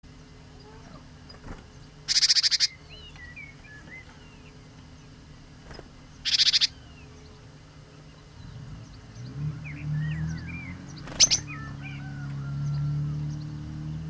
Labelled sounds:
Great Tit (Parus major)
- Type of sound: alarm call
- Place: Cəngəmiran, Lerik, Ardabil Province, Azerbaijan
- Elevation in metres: 1100
- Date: 2019-04-04 07:00